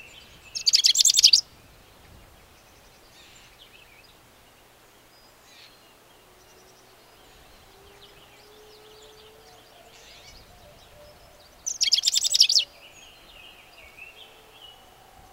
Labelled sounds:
Rufous-crowned Sparrow (Aimophila ruficeps)
- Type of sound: song